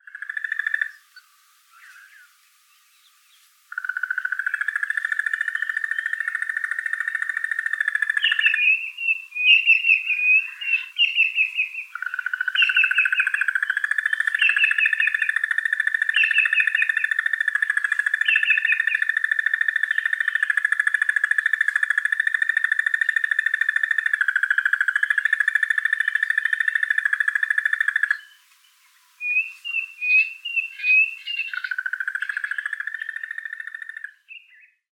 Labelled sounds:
Crested Barbet (Trachyphonus vaillantii)
- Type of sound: call
- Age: adult
- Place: City of Matlosana (near Klerksdorp), Southern DC, North West, South Africa
- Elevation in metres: 1400
- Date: 2021-10-17 05:00
- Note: Calling from woody entrance to reserve